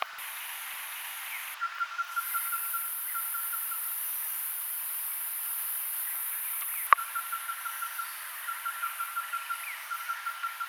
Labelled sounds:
Yellow-throated Tinkerbird (Pogoniulus subsulphureus)
- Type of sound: song
- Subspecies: flavimentum
- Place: Bujenje, Bulisa, Western Region, Uganda
- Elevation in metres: 800
- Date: 2018-07-30 10:00
- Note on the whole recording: Single individual , originally pecking at tree stump one meter above ground, before flying several meters and perching on tree branch about two meters above ground and calling